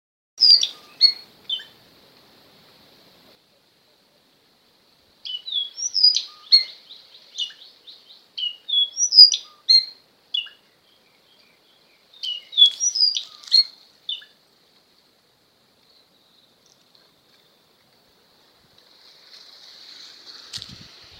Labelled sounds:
Black Catbird (Melanoptila glabrirostris)
- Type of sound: song
- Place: San Miguel, Quintana Roo, Mexico
- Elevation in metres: 10
- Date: 2015-04-20 09:00
- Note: Same individual as in XC284217